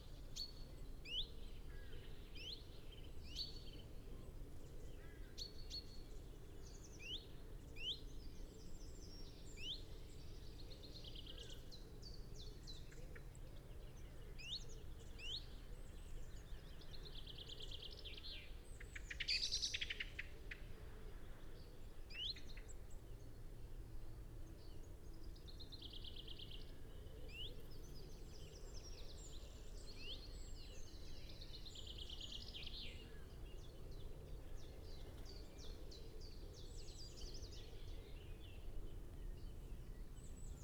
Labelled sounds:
Common Chiffchaff (Phylloscopus collybita)
- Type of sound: call